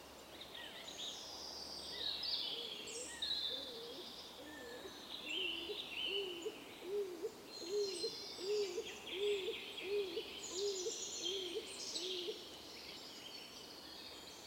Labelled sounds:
Stock Dove (Columba oenas)
- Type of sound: call, song
- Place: Oud-Heverlee, Vlaams-Brabant, Vlaanderen, Belgium
- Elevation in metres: 15
- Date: 2020-05-03 07:30